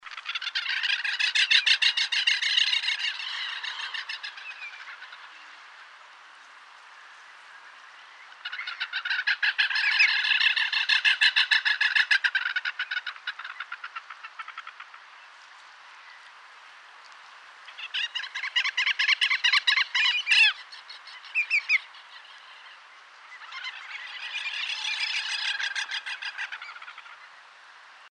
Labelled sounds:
Southern Lapwing (Vanellus chilensis)
- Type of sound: call
- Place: Laguna Quilo, Chiloé, X Región, Chile
- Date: 2018-12-04 16:00